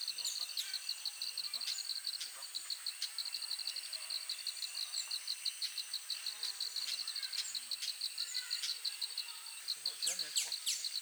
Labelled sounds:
Orange Weaver (Ploceus aurantius)